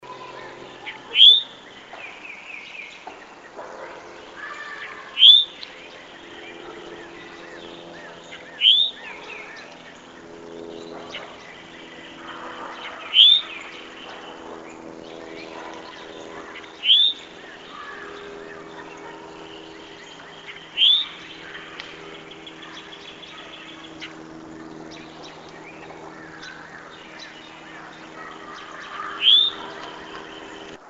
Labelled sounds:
Eastern Towhee (Pipilo erythrophthalmus)
- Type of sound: call
- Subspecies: erythrophthalmus
- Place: Knoxville, Tennessee, United States
- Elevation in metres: 100
- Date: 2009-04-05